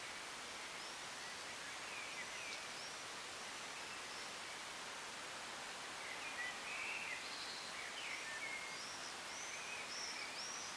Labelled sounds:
Common Swift (Apus apus)